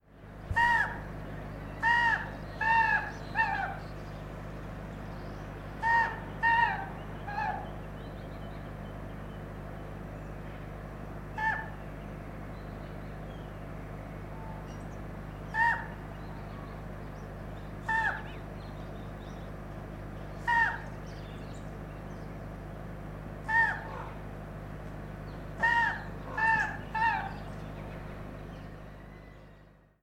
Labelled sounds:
Fan-tailed Raven (Corvus rhipidurus)
- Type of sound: call
- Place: Panoramic View Hotel, Lalibela, North Wello, Amhara, Ethiopia
- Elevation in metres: 2500
- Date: 2019-04-08 07:00
- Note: Pair on old building, one of pair feeding the other with intermittent calling